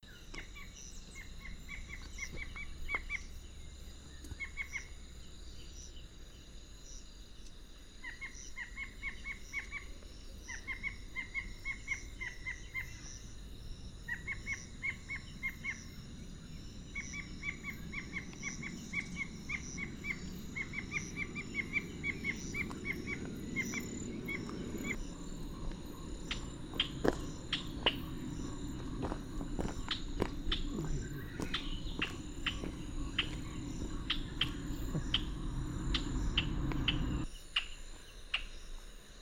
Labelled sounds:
Western Nicator (Nicator chloris)
- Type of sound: call
- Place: Kibale National Park, Western Region, Uganda
- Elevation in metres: 1300
- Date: 2020-03-10 17:00